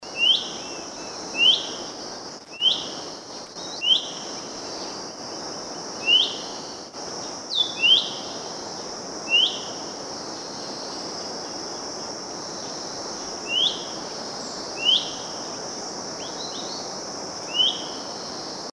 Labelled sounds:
Orange-bellied Leafbird (Chloropsis hardwickii)
- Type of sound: call
- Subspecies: hardwickii
- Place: Zhemgang, Bhutan
- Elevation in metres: 1900
- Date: 2012-11-11 09:30